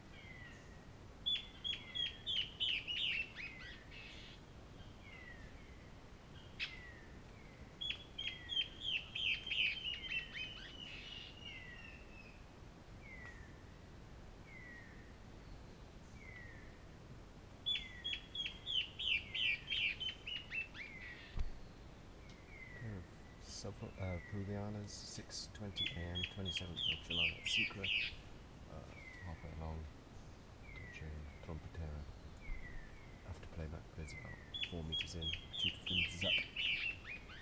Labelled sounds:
Peruvian Warbling Antbird (Hypocnemis peruviana)
- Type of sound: song